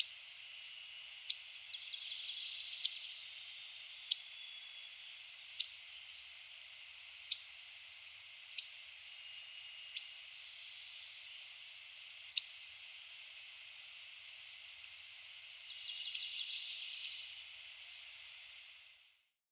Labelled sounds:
Northern Waterthrush (Parkesia noveboracensis)